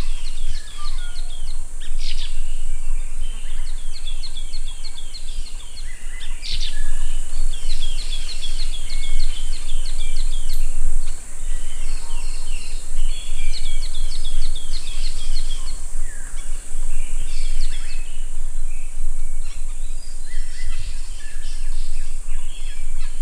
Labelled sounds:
Sultan Tit (Melanochlora sultanea)
- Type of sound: call